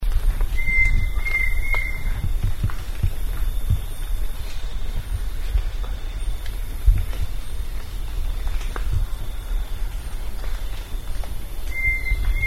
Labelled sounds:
White-bellied Antpitta (Grallaria hypoleuca)
- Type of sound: song
- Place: San Bernardo (Cundinamarca), Colombia
- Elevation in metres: 2500
- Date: 2008-08-03 07:13